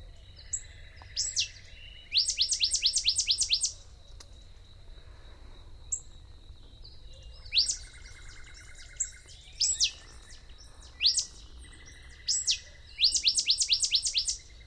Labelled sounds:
Bridled Sparrow (Peucaea mystacalis)
- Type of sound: song